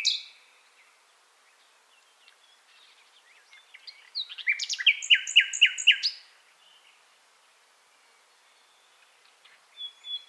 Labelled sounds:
Common Nightingale (Luscinia megarhynchos)